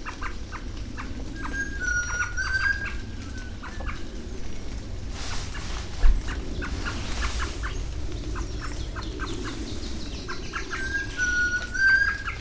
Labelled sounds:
Chestnut-crowned Antpitta (Grallaria ruficapilla)
- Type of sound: song